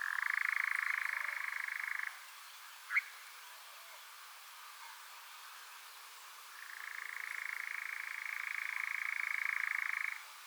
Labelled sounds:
European Nightjar (Caprimulgus europaeus)
- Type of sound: song